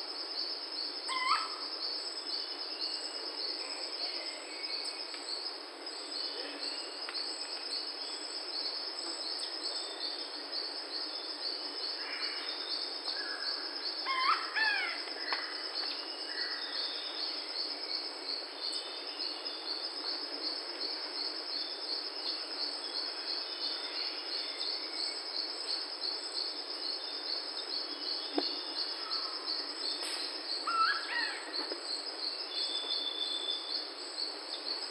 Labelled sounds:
Scaly-breasted Woodpecker (Celeus grammicus)